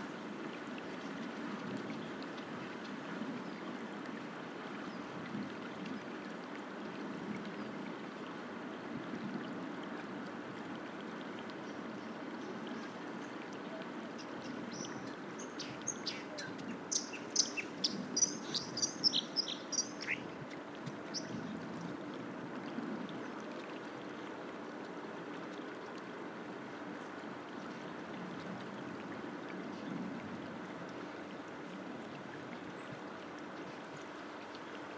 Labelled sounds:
White-throated Dipper (Cinclus cinclus)
- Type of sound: song